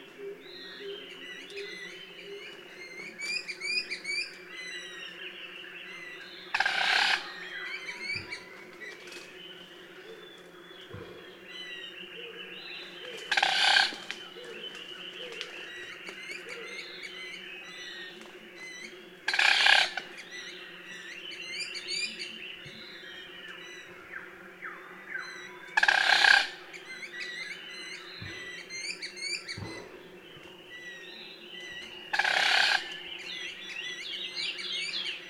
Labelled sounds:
African Broadbill (Smithornis capensis)